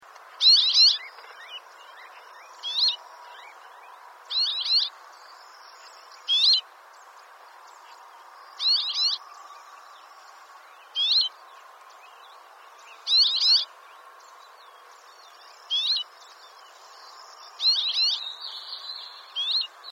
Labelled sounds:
Rock Sparrow (Petronia petronia)
- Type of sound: song
- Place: Vall de Montjubrí, Sarroca de Lleida, Lleida, Catalonia, Spain
- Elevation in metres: 170
- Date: 2013-03-27 10:57